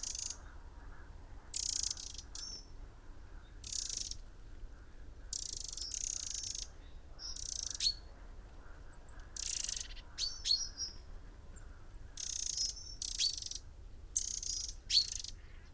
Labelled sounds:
Common Chaffinch (Fringilla coelebs)